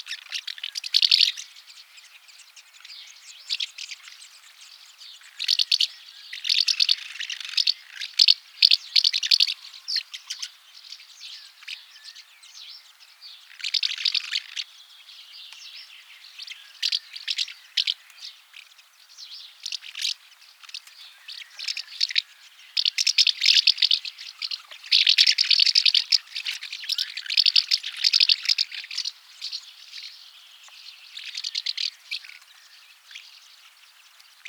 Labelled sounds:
Common House Martin (Delichon urbicum)